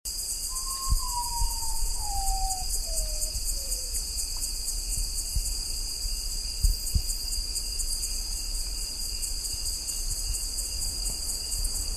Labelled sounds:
Common Potoo (Nyctibius griseus)
- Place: Paraguay PROCOSARA, PN San Rafael, Paraguay
- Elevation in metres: 0
- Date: 2008-01-09 9:00